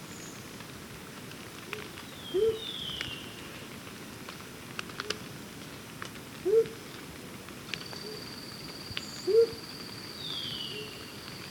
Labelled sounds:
Plumbeous-backed Thrush (Turdus reevei)
- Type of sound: call